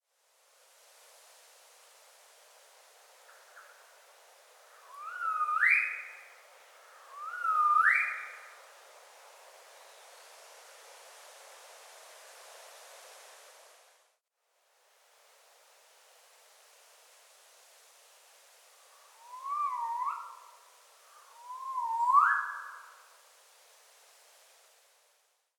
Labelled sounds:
Magnificent Riflebird (Ptiloris magnificus)
- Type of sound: song
- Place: Iron Range NP, Queensland, Australia
- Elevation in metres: 40
- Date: 2013-07-21 12:00
- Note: same bird as XC157219. Interval between two vocalizations shortened (about 1 minute). Recording was amplified a bit, some noise was removed